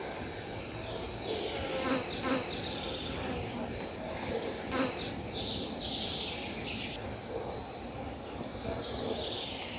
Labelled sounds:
White-wedged Piculet (Picumnus albosquamatus)
- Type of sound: alarm call
- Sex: male
- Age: adult
- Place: Goiânia, Goiânia, Goiás, Brazil
- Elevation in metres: 750
- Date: 2022-04-18 09:00